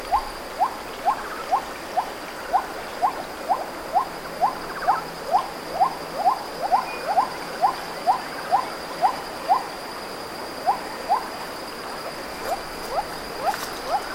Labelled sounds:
Little Cuckoo-Dove (Macropygia ruficeps)
- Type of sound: call
- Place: Mount Kinabalu, Jalan Kinabalu, Sabah, Malaysia
- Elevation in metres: 1800
- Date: 2013-08-16 10:30